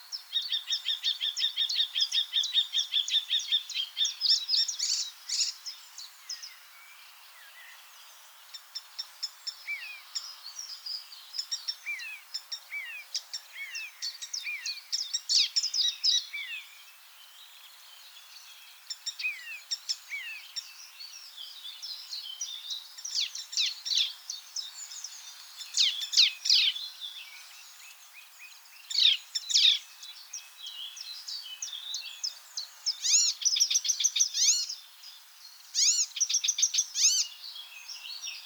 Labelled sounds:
Icterine Warbler (Hippolais icterina)